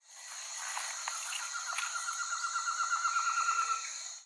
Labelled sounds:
White-tailed Trogon (Trogon chionurus)
- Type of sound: song
- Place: Reserva Río Claro, Colombia
- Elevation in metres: 320
- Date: 2018-09-09 09:45
- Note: Bird not seen, only recorded. Reminiscent of Black-crowned Antshrike (Thamnophilus atrinucha) but the call seems unusual